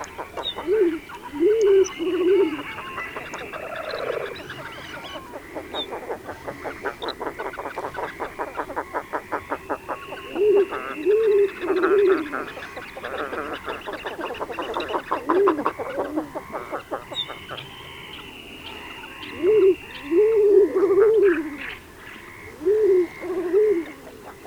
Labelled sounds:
King Eider (Somateria spectabilis)